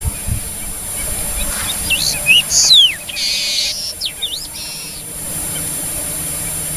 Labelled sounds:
Storlerketrupial (Sturnella loyca)
- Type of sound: song
- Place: Wetland Batuco, Batuco, Región Metropolitana, Chile
- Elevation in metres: 500
- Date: 2007-04-26 9:00